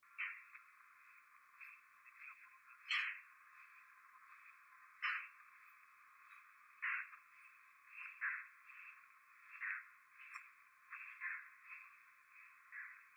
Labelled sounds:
Indian Roller (Coracias benghalensis)
- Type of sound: call
- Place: Gandhigram University, India
- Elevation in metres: 320
- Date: 2014-11-02 08:00
- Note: Was the recording modified significantly? Yes, filtered to remove background sounds